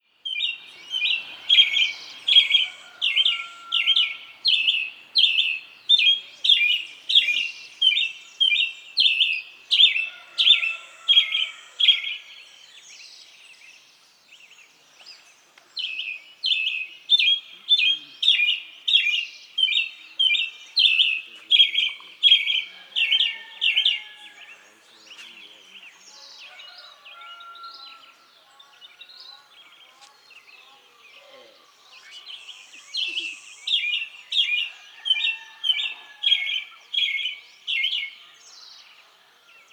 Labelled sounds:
Black-billed Thrush (Turdus ignobilis)
- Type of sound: song
- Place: Baeza, Napo, Ecuador
- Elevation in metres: 1900
- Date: 2015-02-27 06:00
- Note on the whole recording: Perched on an electric wire above Baeza city's main street. Sennheiser ME66 +FEL 3.5 MX + Sony M10; high-pass filter (1500Hz, 6dB)